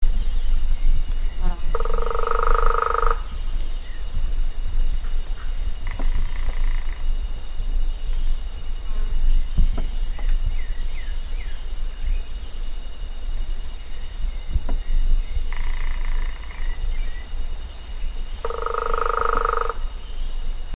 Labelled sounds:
Kaempfer's Woodpecker (Celeus obrieni)
- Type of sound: drumming
- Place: Afluente Mata Agua Fria, Pres. Kennedy, Tocantins, Brazil
- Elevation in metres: 270
- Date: 2009-10-16
- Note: More details in article submetted